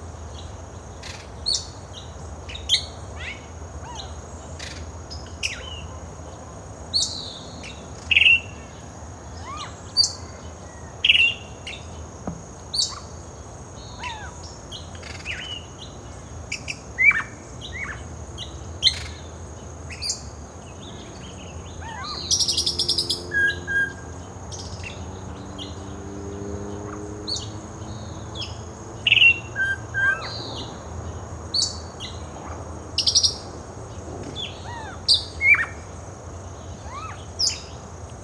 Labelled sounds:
Blue Mockingbird (Melanotis caerulescens)
- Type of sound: alarm call